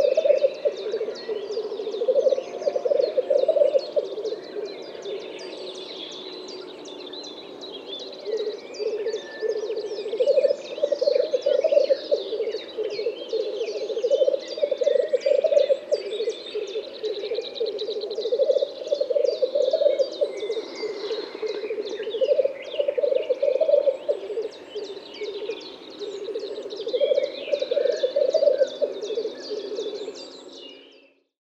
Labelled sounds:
Black Grouse (Lyrurus tetrix)
- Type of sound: song